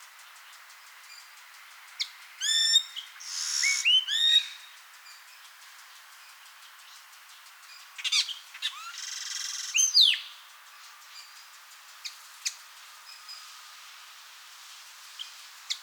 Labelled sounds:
Austral Blackbird (Curaeus curaeus)
- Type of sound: song